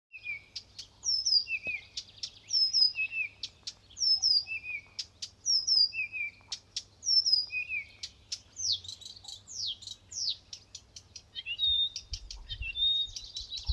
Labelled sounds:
Blyth's Reed Warbler (Acrocephalus dumetorum)
- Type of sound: song
- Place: Outokumpu, Joensuu sub-region, North Karelia, Finland
- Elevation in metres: 90
- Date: 2019-06-01 07:30
- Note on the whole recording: Recording with mobile phone. Surprise discovery of unknown singer, very active. Sent to me for help by my cousin